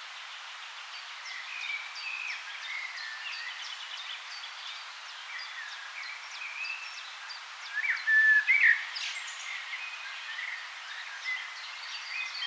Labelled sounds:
Eurasian Golden Oriole (Oriolus oriolus)